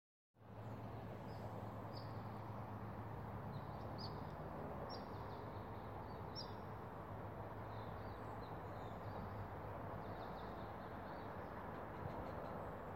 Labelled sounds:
Cinnamon-chested Bee-eater (Merops oreobates)
- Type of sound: call
- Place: Nairobi, Nairobi County, Kenya
- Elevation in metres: 1800
- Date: 2017-04-26 07:40
- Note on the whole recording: More of a soundscape as the bee-eaters were dancing in and out the tree and other species were on the tree too. I paused the recording once or twice to edit out the noise of approaching cars in the background